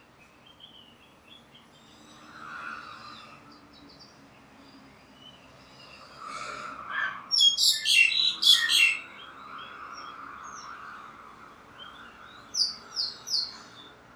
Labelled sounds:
Black-collared Starling (Gracupica nigricollis)
- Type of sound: song